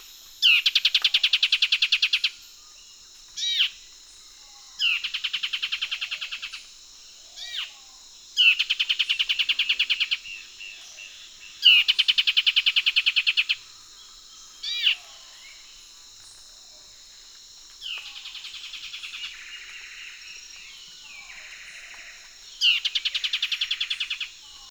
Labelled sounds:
Tawny-faced Gnatwren (Microbates cinereiventris)
- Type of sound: call